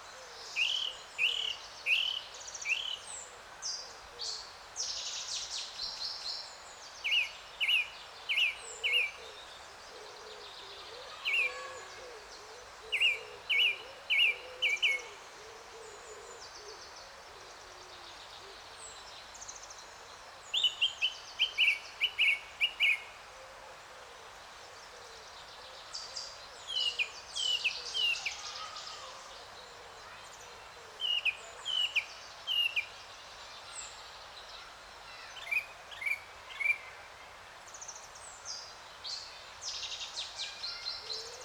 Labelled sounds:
Song Thrush (Turdus philomelos)
- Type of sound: song